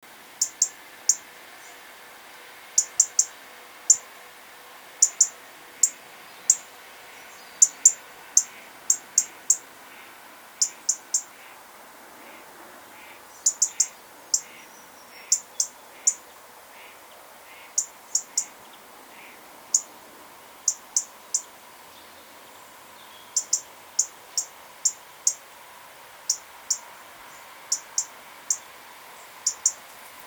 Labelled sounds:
European Robin (Erithacus rubecula)
- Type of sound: alarm call
- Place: Bromley by Bow, London, United Kingdom
- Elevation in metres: 10
- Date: 2009-10-23 15:00